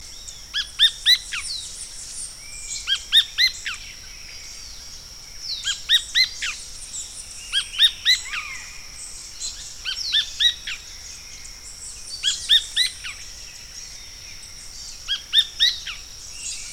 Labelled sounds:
Rufous-breasted Spinetail (Synallaxis erythrothorax)
- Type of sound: song
- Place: Uxpanapa road, Vera Cruz, Mexico
- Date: 2001-03-18 08:30
- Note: ID certainty 100%. (Archiv. tape 124 side A track 22 seq. A)